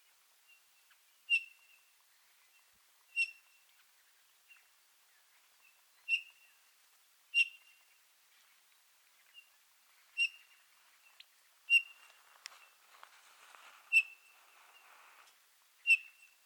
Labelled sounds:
Townsend's Solitaire (Myadestes townsendi)